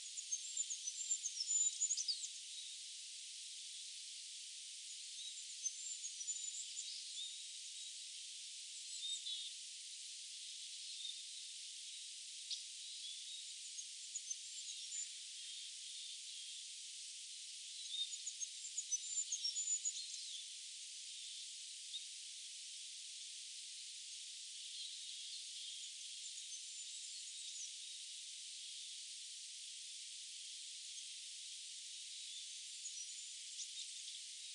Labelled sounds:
Goldcrest (Regulus regulus)
- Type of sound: song